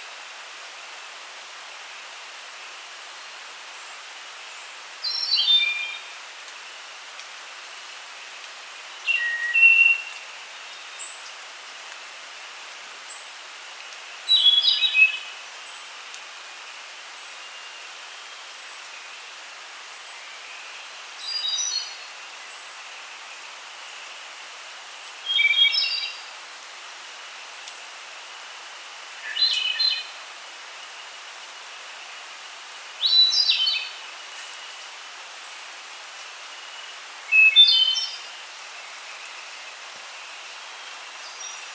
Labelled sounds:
Ruddy-capped Nightingale-Thrush (Catharus frantzii)
- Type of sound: song